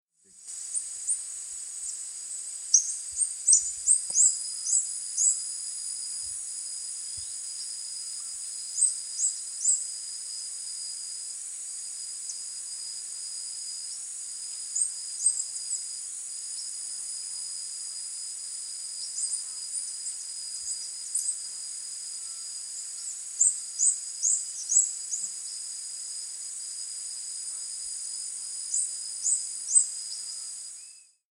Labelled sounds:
Orange-fronted Plushcrown (Metopothrix aurantiaca)
- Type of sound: call
- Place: R’o Yanayacu area near Muyuna lodge, Loreto, Peru
- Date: 2010-08-02 15:30